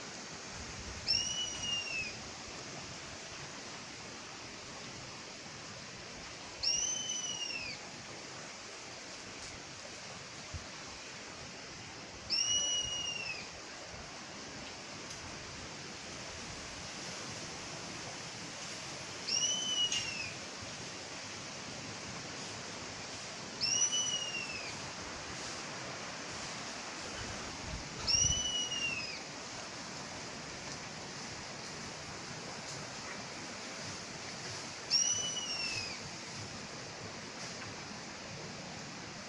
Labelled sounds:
Rusty-margined Flycatcher (Myiozetetes cayanensis)
- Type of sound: song
- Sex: female, male
- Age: adult
- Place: El Valle de Antón, Coclé Province, Panama
- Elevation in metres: 600
- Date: 2022-02-02 13:45